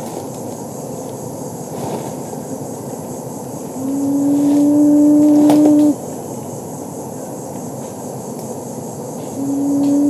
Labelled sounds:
Rufous-vented Ground Cuckoo (Neomorphus geoffroyi)
- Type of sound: song